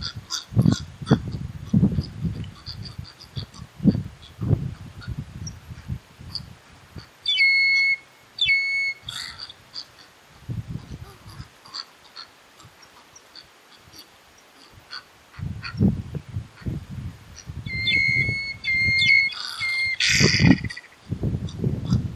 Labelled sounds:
Whistling Heron (Syrigma sibilatrix)